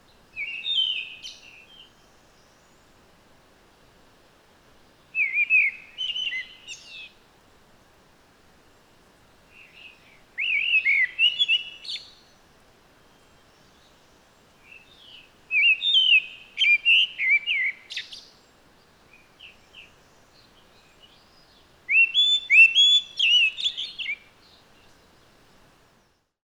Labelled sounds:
Grey-winged Blackbird (Turdus boulboul)
- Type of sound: song